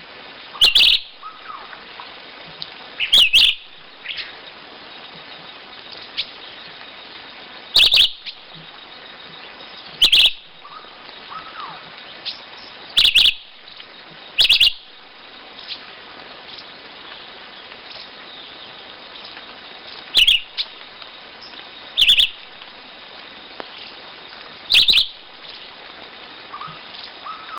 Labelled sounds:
Chivi Vireo (Vireo chivi)
- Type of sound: song